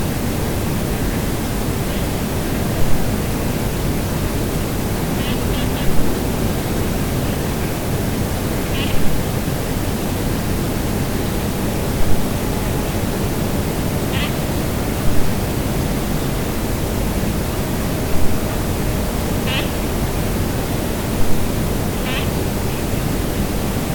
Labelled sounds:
Eurasian Teal (Anas crecca)
- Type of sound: nocturnal flight call
- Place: Amersfoort, Amersfoort, Utrecht, Netherlands
- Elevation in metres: 10
- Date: 2021-07-09 02:40